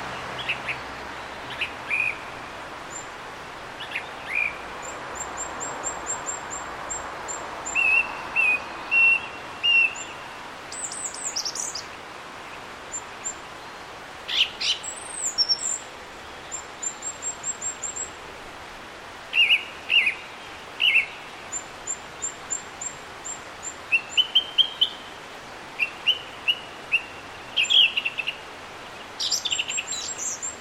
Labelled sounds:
Song Thrush (Turdus philomelos)
- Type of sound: song